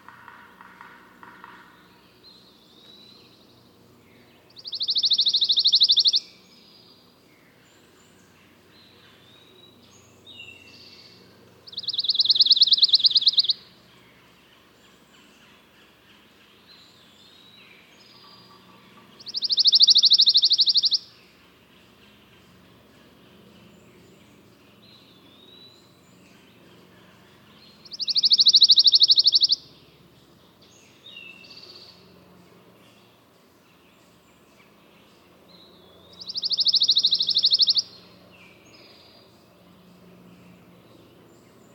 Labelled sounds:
Pine Warbler (Setophaga pinus)
- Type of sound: song